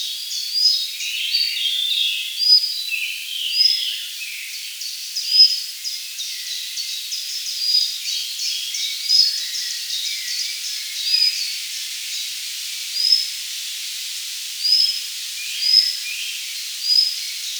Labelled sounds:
Collared Flycatcher (Ficedula albicollis)
- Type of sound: alarm call
- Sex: female
- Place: Zommange, Moselle, Grand Est, France
- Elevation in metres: 240
- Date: 2017-06-04 17:00